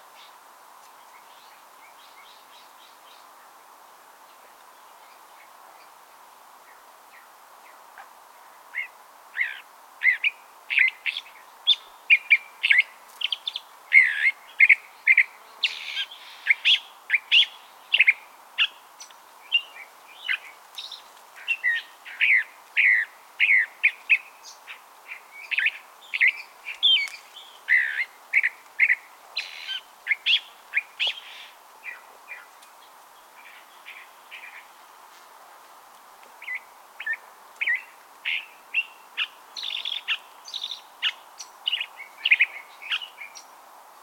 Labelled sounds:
California Thrasher (Toxostoma redivivum)
- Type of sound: song